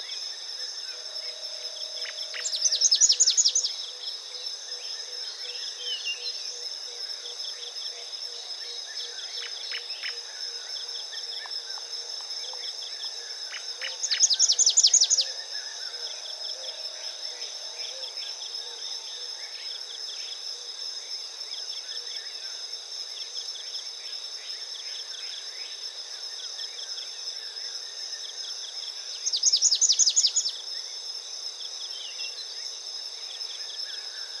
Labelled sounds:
Orange-Tufted Sunbird (Cinnyris bouvieri)
- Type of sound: song
- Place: Ngogo Research Camp, Kibale National Park, Kabarole, Western Region, Uganda
- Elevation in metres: 1400
- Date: 2013-03-06 18:00